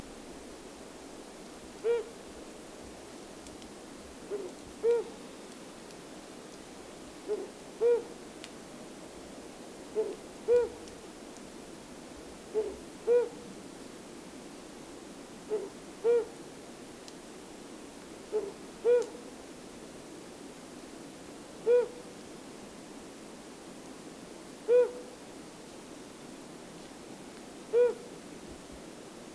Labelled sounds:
Flammulated Owl (Psiloscops flammeolus)
- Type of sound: song
- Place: Hinsdale County, Colorado, United States
- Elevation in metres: 2800
- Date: 2005-06-26 20:30
- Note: in response to imitation